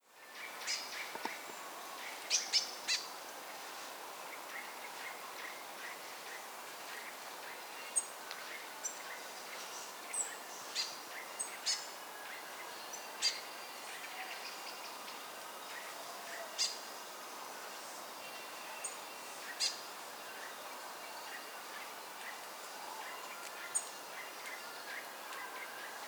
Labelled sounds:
Caspian Tit (Poecile hyrcanus)
- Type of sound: call
- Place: Naharkhoran trail, Gorgan, Golestan Province, Iran
- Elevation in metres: 950
- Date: 2019-11-22 14:15